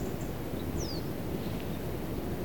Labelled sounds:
Common Reed Bunting (Emberiza schoeniclus)
- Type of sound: flight call
- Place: Telpost Brobbelbies Zuid (Najaar) (near Uden), Uden, Noord-Brabant, Netherlands
- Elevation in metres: 20
- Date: 2023-10-19 09:30